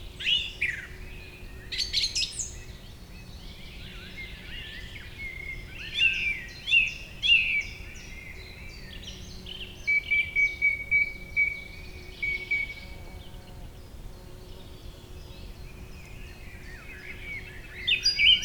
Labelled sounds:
Song Thrush (Turdus philomelos)
- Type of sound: song